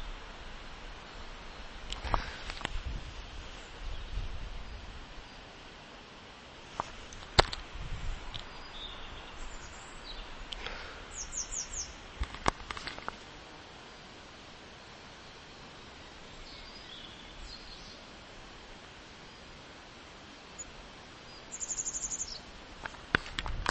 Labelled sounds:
Grey Wagtail (Motacilla cinerea)
- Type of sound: song